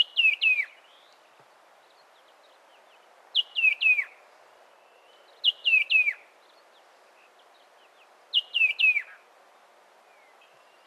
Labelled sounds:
Grey Tit (Melaniparus afer)
- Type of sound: song